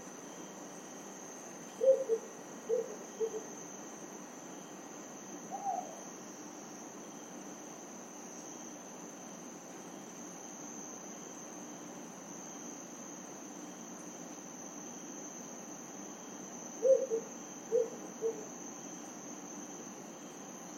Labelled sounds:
African Wood Owl (Strix woodfordii)
- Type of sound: call